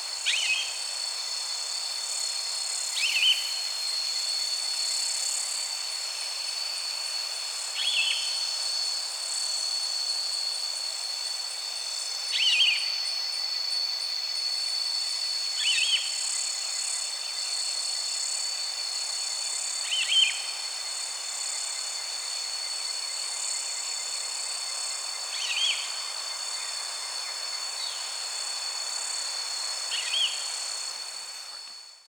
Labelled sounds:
Large Cuckooshrike (Coracina macei)
- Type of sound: call